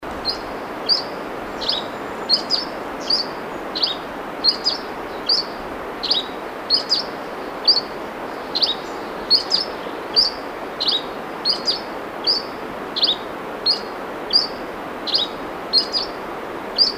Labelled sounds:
Patagonian Sierra Finch (Phrygilus patagonicus)
- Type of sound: song
- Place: Reserva Nacional Altos de Lircay, VII Region., Chile
- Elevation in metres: 1500
- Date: 2008-11-02 16:00